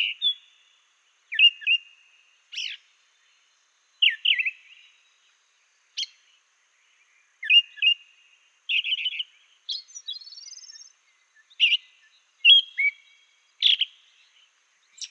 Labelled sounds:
Black Thrush (Turdus infuscatus)
- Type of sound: song